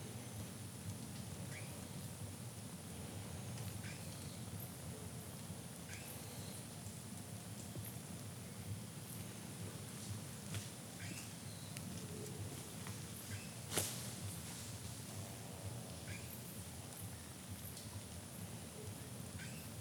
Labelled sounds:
Tawny Owl (Strix aluco)
- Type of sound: song